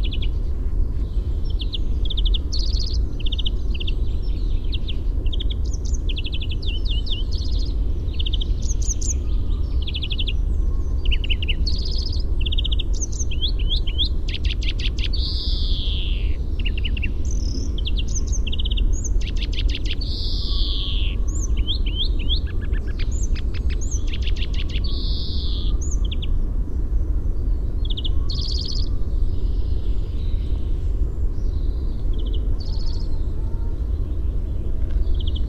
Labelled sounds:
European Greenfinch (Chloris chloris)
- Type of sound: song